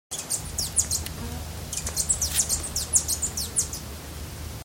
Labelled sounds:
Tyrian Metaltail (Metallura tyrianthina)
- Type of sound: song
- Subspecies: smaragdinicollis
- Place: Carpish Tunnel track, Huanuco, Peru
- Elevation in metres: 2700
- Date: 2017-07-22 10:52